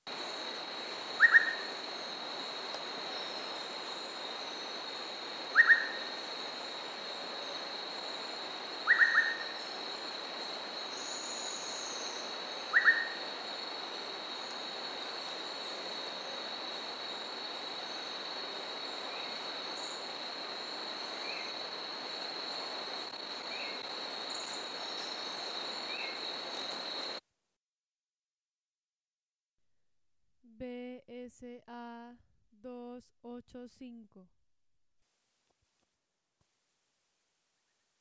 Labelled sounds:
Schwartz's Antthrush (Chamaeza turdina)
- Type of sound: call
- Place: Río Gazaunta cuenca alta, Miralindo, Medina, Cundinamarca, Colombia
- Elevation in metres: 1200
- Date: 1997-11-01